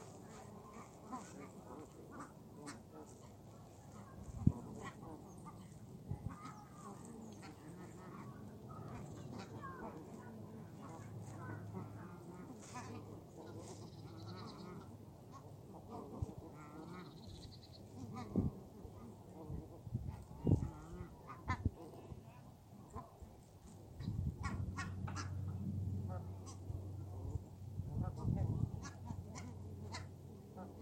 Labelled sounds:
Barnacle Goose (Branta leucopsis)
- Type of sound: call